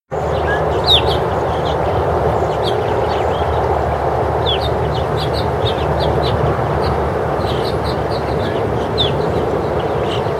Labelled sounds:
Evening Grosbeak (Hesperiphona vespertina)
- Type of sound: Soft whistled "pwoo" contact calls among flock in addition to typical loud harsh
- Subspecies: brooksi
- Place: Heber, Navajo County, Arizona, United States
- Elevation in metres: 2000
- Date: 2015-03-28 11:30
- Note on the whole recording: Calls match Type 1 (=brooksi) spectrograms shown in Sewall et al. 2004. Amplification, low and high-pass filters used in Audacity. Major irruption year for this species in the southwestern U.S. Flock of 16+ present in the yard at the time